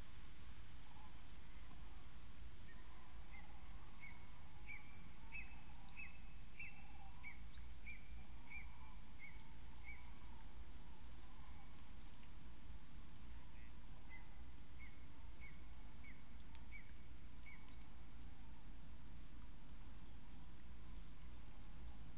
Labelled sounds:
Greater Spotted Eagle (Clanga clanga)